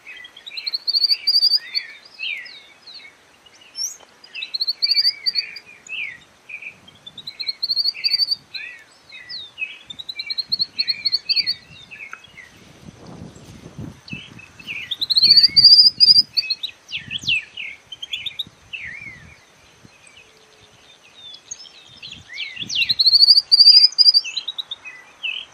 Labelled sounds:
White-naped Xenopsaris (Xenopsaris albinucha)
- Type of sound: song
- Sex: male
- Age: adult
- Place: Parque Estadual do Esphinillo Barra do Quaraí, Brazil
- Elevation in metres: 70
- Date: 2021-11-04 9:18